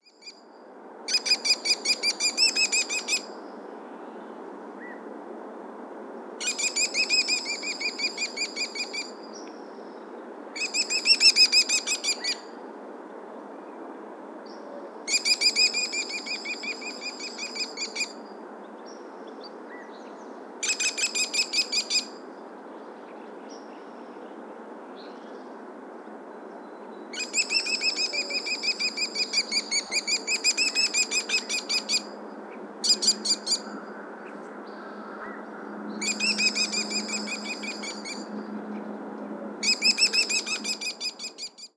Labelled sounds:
American Kestrel (Falco sparverius)
- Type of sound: alarm call
- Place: Atascadero, de Anza Trail, San Luis Obispo County, California, United States
- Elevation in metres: 260
- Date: 2020-06-01 18:43